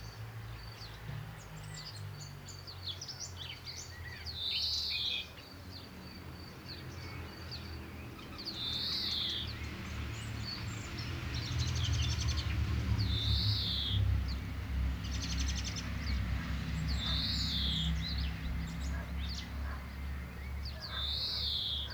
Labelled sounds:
European Greenfinch (Chloris chloris)